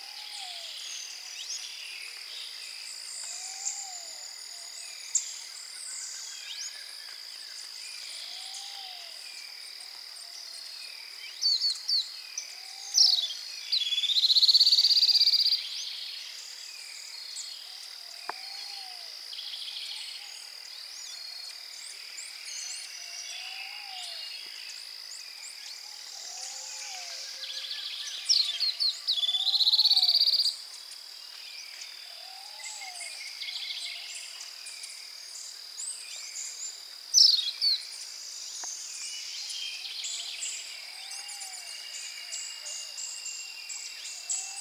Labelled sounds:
Foothill Elaenia (Myiopagis olallai)